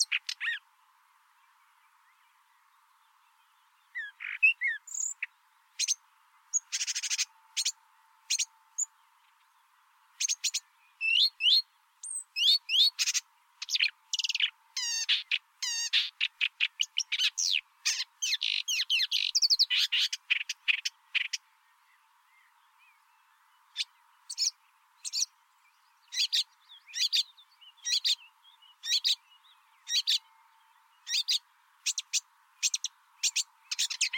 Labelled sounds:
Marsh Warbler (Acrocephalus palustris)
- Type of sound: song